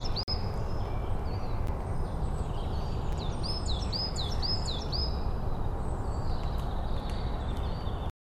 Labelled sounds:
Coal Tit (Periparus ater)
- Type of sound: song
- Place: Oder-Spree (near Spreenhagen), Brandenburg, Germany
- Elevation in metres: 40
- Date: 2014-03-31 08:15